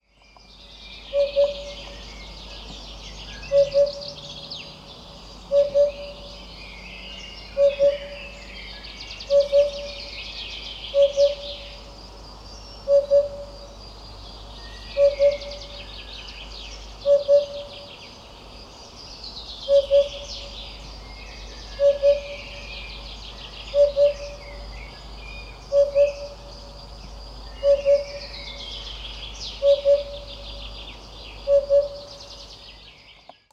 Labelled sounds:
Eurasian Hoopoe (Upupa epops)
- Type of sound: song
- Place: Gmina Kadzidło (near Karaska), ostrołęcki, Mazowieckie, Poland
- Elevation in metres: 120
- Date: 2021-06-07 08:00